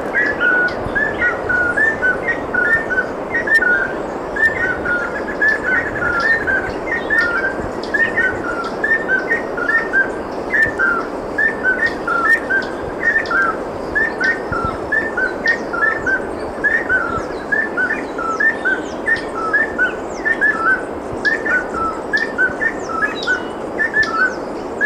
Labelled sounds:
Chestnut-headed Crake (Rufirallus castaneiceps)